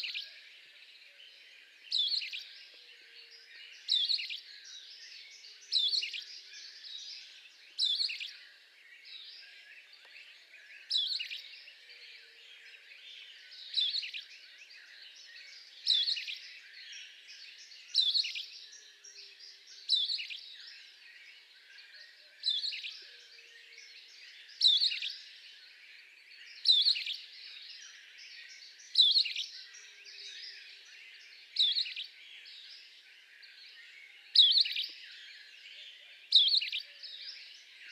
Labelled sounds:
Sulphur-bellied Flycatcher (Myiodynastes luteiventris)
- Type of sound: dawn song